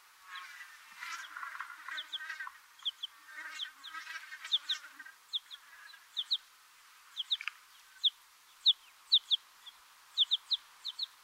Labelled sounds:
Isabelline Wheatear (Oenanthe isabellina)
- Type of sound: song